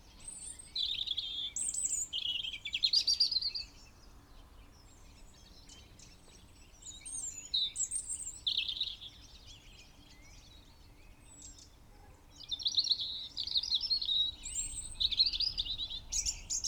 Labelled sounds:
European Robin (Erithacus rubecula)
- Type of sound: song